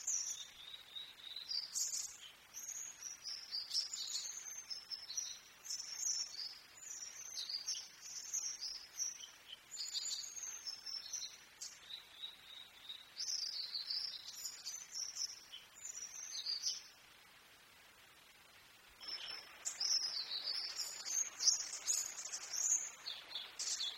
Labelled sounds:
Rufous-browed Flycatcher (Anthipes solitaris)